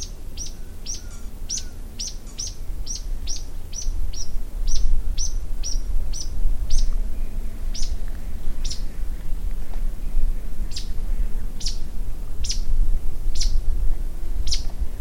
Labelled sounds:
Rufous Wren (Cinnycerthia unirufa)
- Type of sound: call